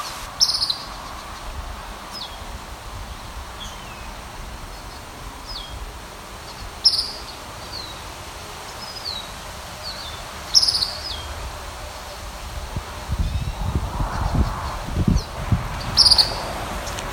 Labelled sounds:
Tropical Kingbird (Tyrannus melancholicus)
- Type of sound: call
- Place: Hwy. 60 Rest Area--Hassayampa River Preserve, Wickenburg, Maricopa County, Arizona, United States
- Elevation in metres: 600
- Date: 2018-08-14 15:00